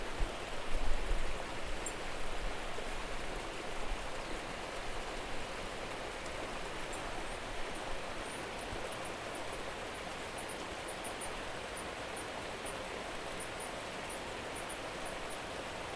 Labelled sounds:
Pale-naped Brushfinch (Atlapetes pallidinucha)
- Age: juvenile
- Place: Reserva Guaquira, Vereda Pueblo Nuevo, Ubaque, Cundinamarca, Colombia
- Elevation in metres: 2700
- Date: 2016-09-25 16:30
- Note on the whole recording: One chick and adult (perhaps female) hidden on brunches near a trail on secundary grown. Recording distance was 8 meters